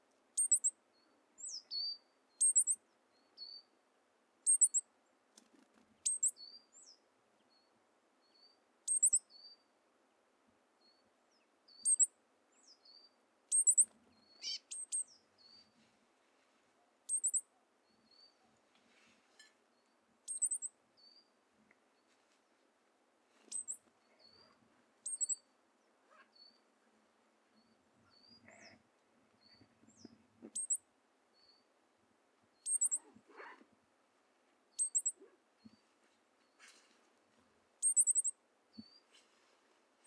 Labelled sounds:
Coal Tit (Periparus ater)
- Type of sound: call
- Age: adult
- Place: Arrondissement de Saint-Girons (near Arrien-en-Bethmale), Ariège, Occitanie, France
- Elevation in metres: 1500
- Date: 2021-03-20 17:00
- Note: Recorded with a Sennheiser ME66 connected to a ZOOM H4n. Two Coal Tits foraging in beeches